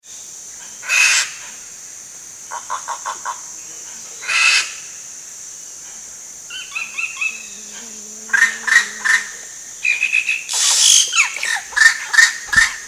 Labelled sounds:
Yellow-rumped Cacique (Cacicus cela)
- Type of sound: song
- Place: Tiputini Biodiversity Station, Napo, Ecuador
- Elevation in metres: 200
- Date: 2011-03-10 8:00
- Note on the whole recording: singing on its nest platform; videotaped event